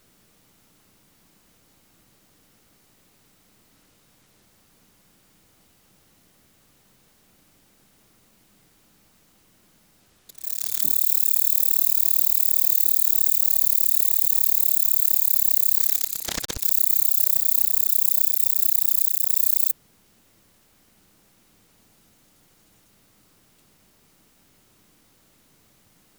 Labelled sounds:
Roesel’s Bush-cricket (Roeseliana roeselii)
- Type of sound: calling song